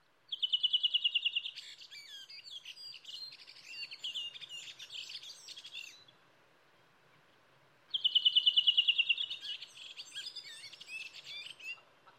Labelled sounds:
Redwing (Turdus iliacus)
- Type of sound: song
- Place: Brensholmenmyra, Tromsø, Troms, Norway
- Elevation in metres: 40
- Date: 2012-05-22 06:00
- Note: Longer version already on XC, local dialect